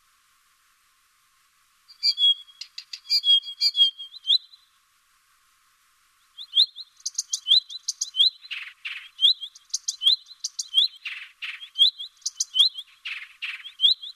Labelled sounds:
Blyth's Reed Warbler (Acrocephalus dumetorum)
- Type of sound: song